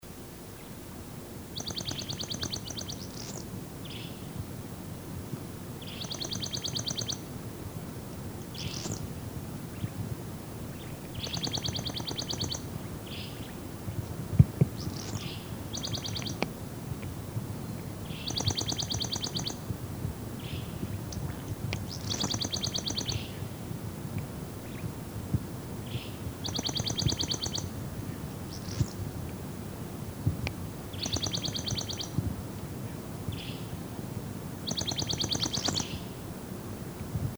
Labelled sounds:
Tumbes Sparrow (Rhynchospiza stolzmanni)
- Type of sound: song
- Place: Lambayeque: El Tocto, Peru
- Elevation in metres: 200
- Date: 1987-05-24
- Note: Heavily distorted